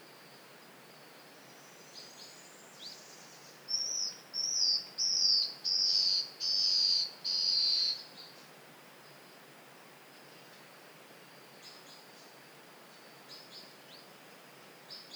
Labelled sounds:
Scaled Antbird (Drymophila squamata)
- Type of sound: song